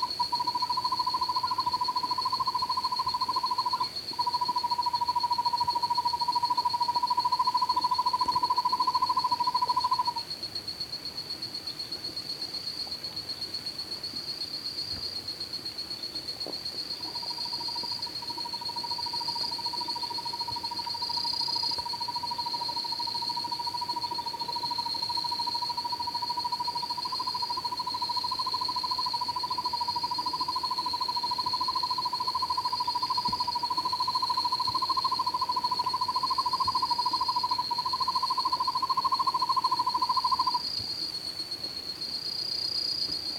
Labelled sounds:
Buff-fronted Owl (Aegolius harrisii)
- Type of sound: song